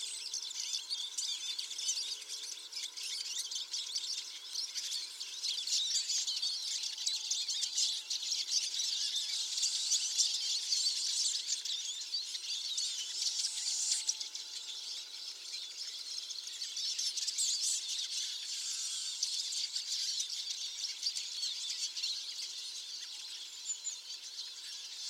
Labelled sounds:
Eurasian Siskin (Spinus spinus)
- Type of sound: subsong